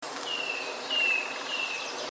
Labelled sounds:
Eurasian Nuthatch (Sitta europaea)
- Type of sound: call
- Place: Königstuhl Heidelberg, Germany
- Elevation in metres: 350
- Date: 2018-05-11 06:40